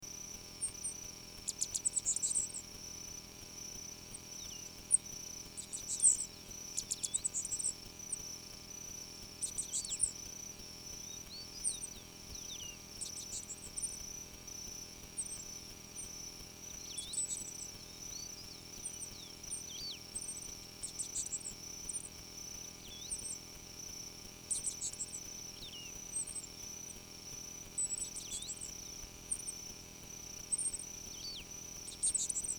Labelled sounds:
Black-masked Finch (Coryphaspiza melanotis)
- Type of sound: call, song
- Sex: male
- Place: Piedade do Rio Grande, Minas Gerais, Brazil
- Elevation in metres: 1000
- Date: 2013-11-11 06:17